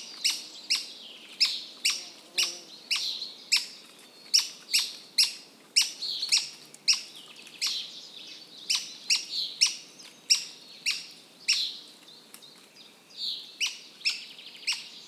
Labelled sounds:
Great Spotted Woodpecker (Dendrocopos major)
- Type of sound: call